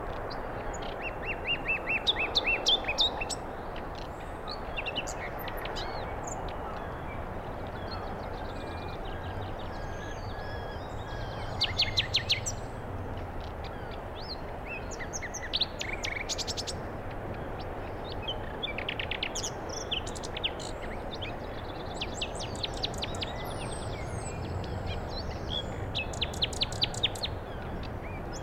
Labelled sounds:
Common Nightingale (Luscinia megarhynchos)
- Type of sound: song
- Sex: male
- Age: adult
- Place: Shorncliffe Cemetery (near Cheriton), Kent, England, United Kingdom
- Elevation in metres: 80
- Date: 2023-04-10 08:30